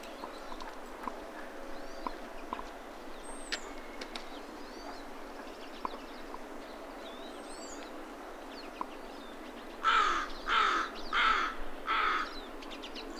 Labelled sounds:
Pine Siskin (Spinus pinus)